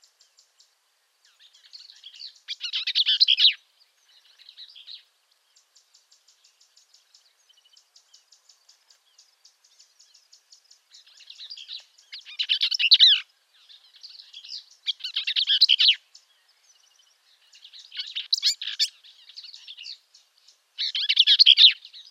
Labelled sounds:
Bell's Vireo (Vireo bellii)
- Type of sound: song